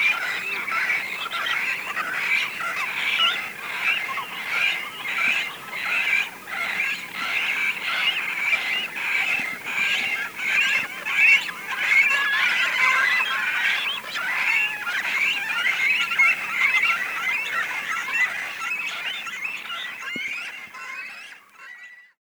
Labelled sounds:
White-breasted Cormorant (Phalacrocorax lucidus)